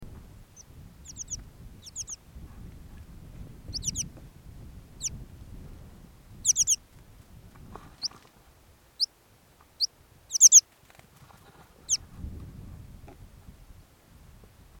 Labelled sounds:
Buff-bellied Pipit (Anthus rubescens)
- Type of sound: alarm call, call
- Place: Morfee Mountain, near Mackenzie, British Columbia, Canada
- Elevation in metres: 1650
- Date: 2016-07-21 15:30